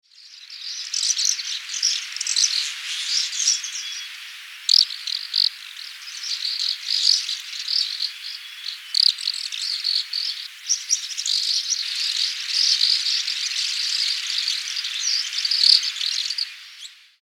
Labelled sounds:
Asian House Martin (Delichon dasypus)
- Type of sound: call
- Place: Pele La, Bhutan
- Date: 2003-04-22